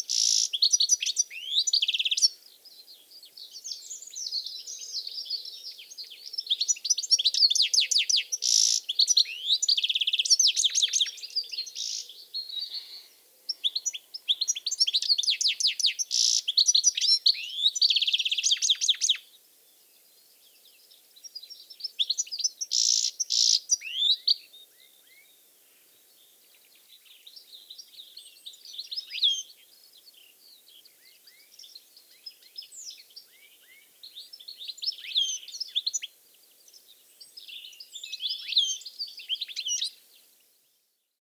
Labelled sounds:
European Goldfinch (Carduelis carduelis)
- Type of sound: song